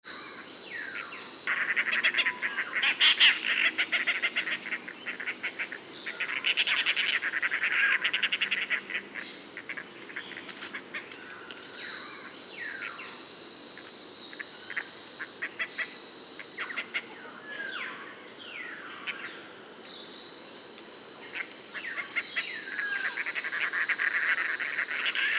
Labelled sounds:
Oriental Dollarbird (Eurystomus orientalis)
- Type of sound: call
- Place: Witches Falls, Tamborine NP Qld, Australia
- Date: 2011-12-27 11:51